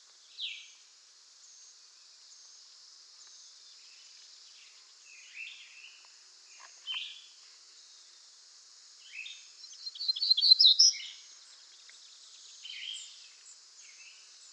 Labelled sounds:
Black-throated Grey Warbler (Setophaga nigrescens)
- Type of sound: song